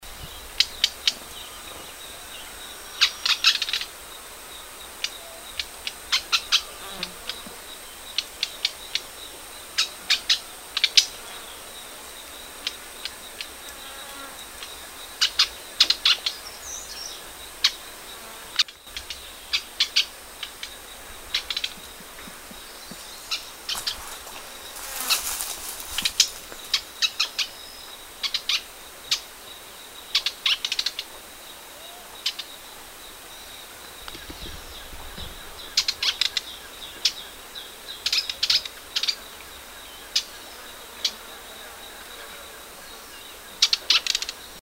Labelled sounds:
Malagasy Brush Warbler (Nesillas typica)
- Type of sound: call
- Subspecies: typica
- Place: Andasibe, Perinet, Toamasina, Madagascar
- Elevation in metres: 950
- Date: 2013-11-04 09:00